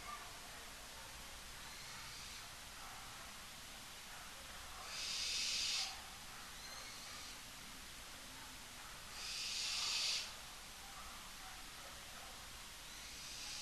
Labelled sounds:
Western Barn Owl (Tyto alba)
- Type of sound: begging call